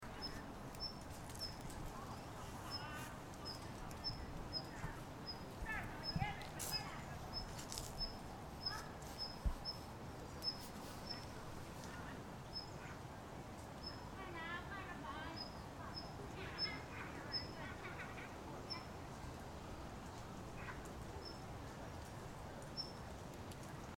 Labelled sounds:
Daurian Redstart (Phoenicurus auroreus)
- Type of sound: call
- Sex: male
- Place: Olympic Forest Park, Beijing, China
- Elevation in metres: 40
- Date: 2021-10-28 12:30